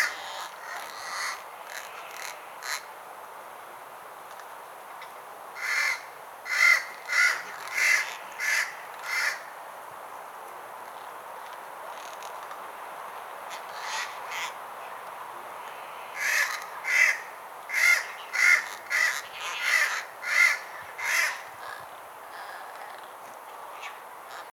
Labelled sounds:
Hispaniolan Palm Crow (Corvus palmarum)
- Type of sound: call